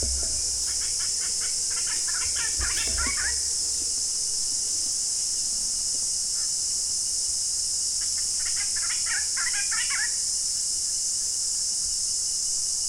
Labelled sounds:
Swamp Palm Bulbul (Thescelocichla leucopleura)
- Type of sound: song
- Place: Kakum NP, Ghana
- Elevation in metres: 140
- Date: 2001-01-17 17:00